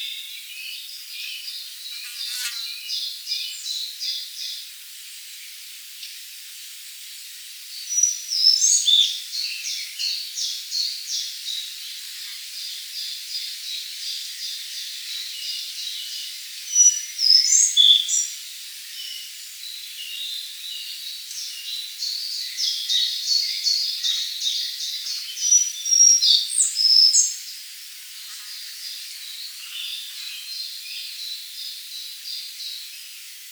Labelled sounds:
Collared Flycatcher (Ficedula albicollis)